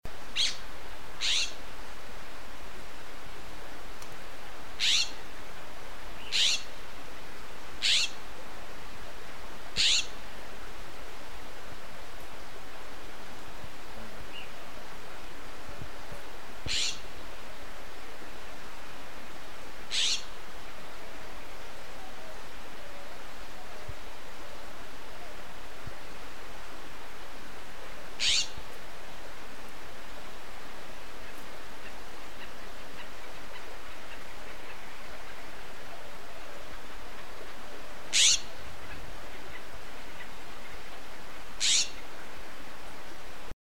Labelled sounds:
California Scrub Jay (Aphelocoma californica)
- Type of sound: call
- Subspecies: hypoleuca
- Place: Mexico Rio El Aguajo, near San Antonio de la Sierra, Baja Sur, Mexico
- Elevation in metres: 700
- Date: 2007-03-19 10:00